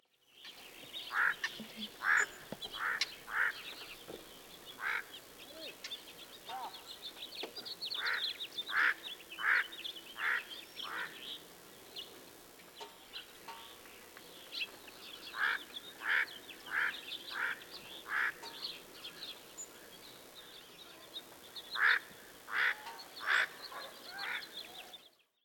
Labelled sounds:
Chihuahuan Raven (Corvus cryptoleucus)
- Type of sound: call
- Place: Valentine, Jeff Davis, Texas, United States
- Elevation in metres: 1300
- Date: 2008-03-29 14:30
- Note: A few birds in town, just off the main drag. Seen at a distance; IDed by range and voice